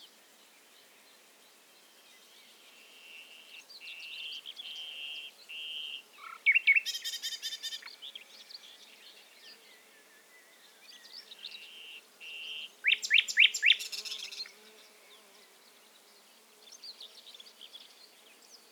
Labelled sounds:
Common Nightingale (Luscinia megarhynchos)
- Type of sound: song